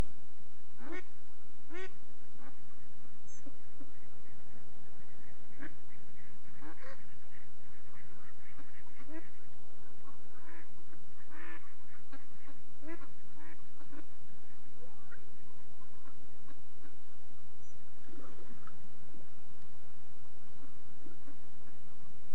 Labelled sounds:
Spotted Flycatcher (Muscicapa striata)
- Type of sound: nocturnal flight call
- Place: Carne, Wexford, County Wexford, Ireland
- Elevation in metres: 0
- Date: 2022-08-08 02:00